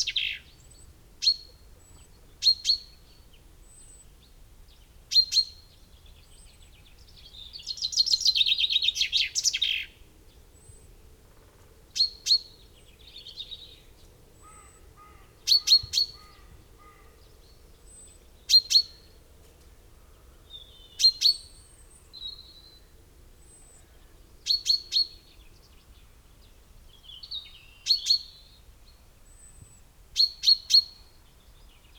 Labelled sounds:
Common Chaffinch (Fringilla coelebs)